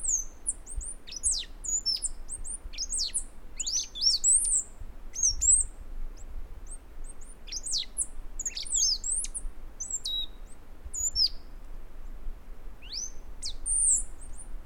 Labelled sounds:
Grey-browed Brushfinch (Arremon assimilis)